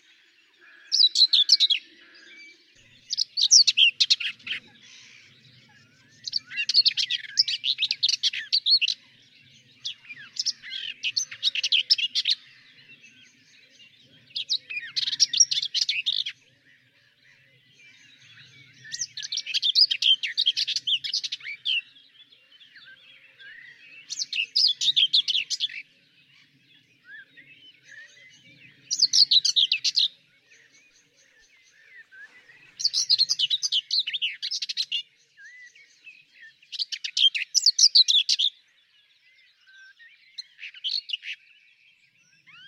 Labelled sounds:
Common Whitethroat (Curruca communis)
- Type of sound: song